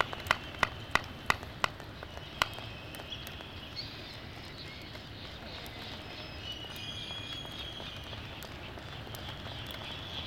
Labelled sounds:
Laysan Albatross (Phoebastria immutabilis)
- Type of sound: bill clappering